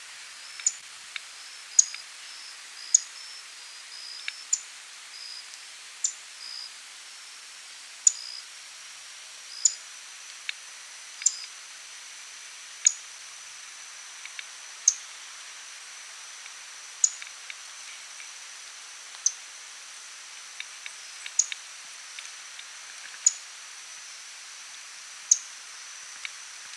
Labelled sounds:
Tropical Parula (Setophaga pitiayumi)
- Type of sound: call